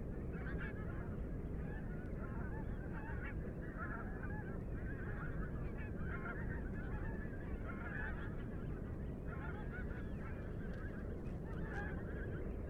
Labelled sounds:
Pink-footed Goose (Anser brachyrhynchus)